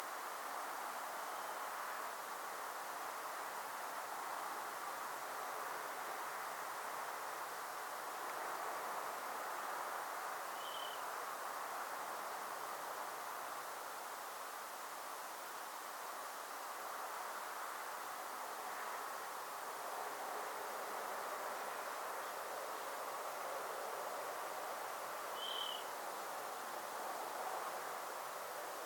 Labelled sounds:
Water Rail (Rallus aquaticus)
- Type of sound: nocturnal flight call
- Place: Great Britain (near Shirley), West Midlands, England, United Kingdom
- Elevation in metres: 130
- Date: 2022-03-20 00:00
- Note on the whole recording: Used high pass filter set at 1500khz 12Db to reduce sound of anthropogenic traffic noise. This recording was made during a night time recording session over a suburban garden. Nocturnal flight call a series trill calls may be made in connection with night time territorial flights of bird from nearby breeding location